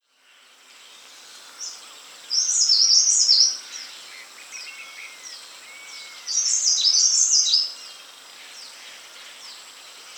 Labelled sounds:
Davison's Leaf Warbler (Phylloscopus intensior)
- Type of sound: song
- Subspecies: muleyitensis
- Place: KM34.5 Ridge Fork, Doi Inthanon National Park, Thailand
- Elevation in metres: 1600
- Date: 2021-03-25 11:23